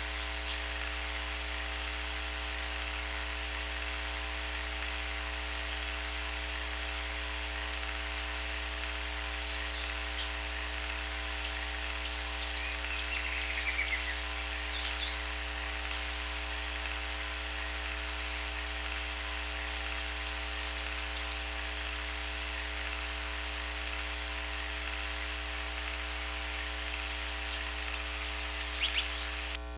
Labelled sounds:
Streak-capped Antwren (Terenura maculata)
- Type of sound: song